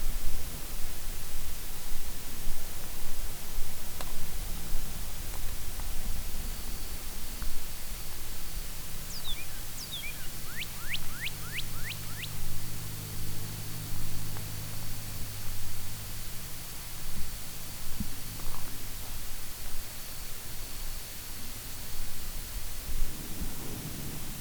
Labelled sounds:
Northern Cardinal (Cardinalis cardinalis)
- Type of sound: song